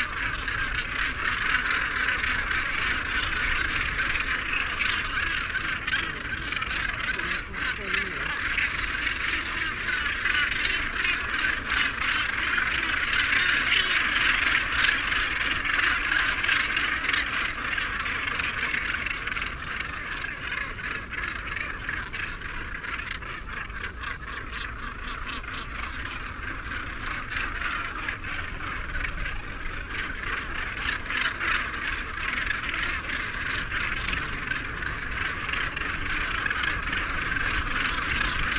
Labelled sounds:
Northern Gannet (Morus bassanus)